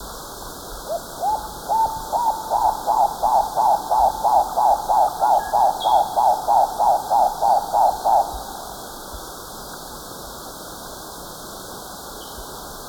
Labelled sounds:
Livingstone's Turaco (Tauraco livingstonii)
- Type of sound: song
- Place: Suni camp, Chita Forest, southern Udzungwa Scarp, Tanzania
- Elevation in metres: 1502
- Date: 2019-07-15 18:02